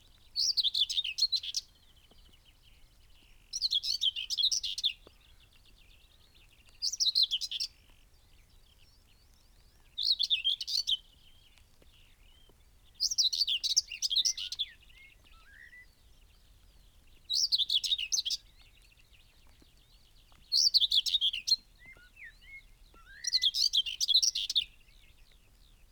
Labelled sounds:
Common Whitethroat (Curruca communis)
- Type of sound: song